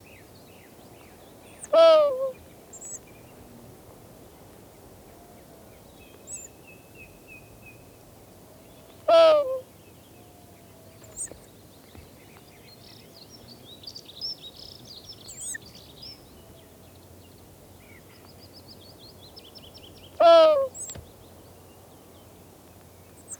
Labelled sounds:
Long-eared Owl (Asio otus)
- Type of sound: call
- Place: Wark Forest, Northumberland, United Kingdom
- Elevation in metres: 260
- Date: 1994-05-28 20:45